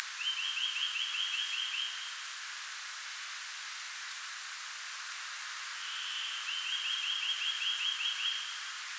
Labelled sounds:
Eurasian Nuthatch (Sitta europaea)
- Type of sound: call
- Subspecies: asiatica
- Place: Baikal Ringing Station, Tankhoy, Irkutsk, Russian Federation
- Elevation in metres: 440
- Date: 2018-06-09 13:50